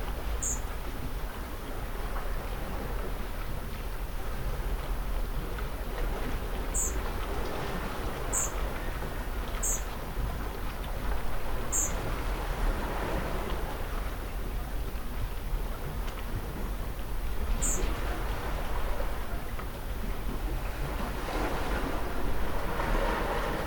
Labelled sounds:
Mediterranean Flycatcher (Muscicapa tyrrhenica)
- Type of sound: call